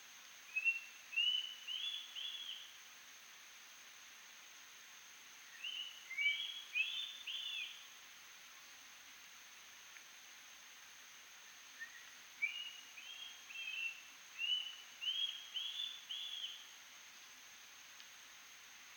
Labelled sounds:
Grey-hooded Attila (Attila rufus)